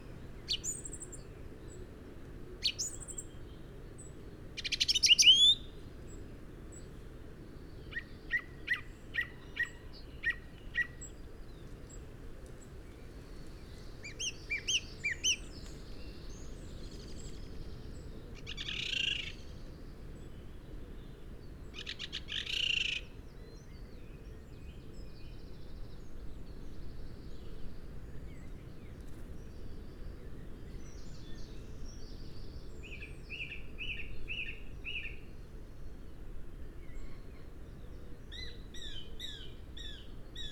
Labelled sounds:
Song Thrush (Turdus philomelos)
- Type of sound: song
- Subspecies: clarkei
- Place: Ryedale District, (near West Lutton), North Yorkshire, England, United Kingdom
- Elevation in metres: 100
- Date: 2019-04-08 06:16